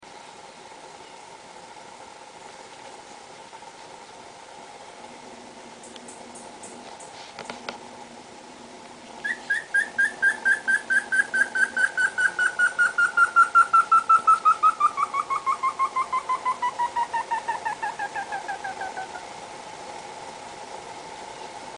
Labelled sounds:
Slaty Bristlefront (Merulaxis ater)
- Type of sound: song
- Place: Morro do Barão, Nova Trento, Santa Catarina, Brazil
- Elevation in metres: 800
- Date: 2010-02-11 10:35
- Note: This song is from a new species that is being separeted for the former taxon Merulaxis ater